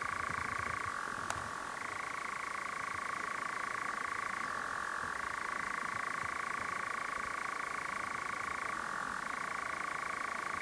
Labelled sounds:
European Nightjar (Caprimulgus europaeus)
- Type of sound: song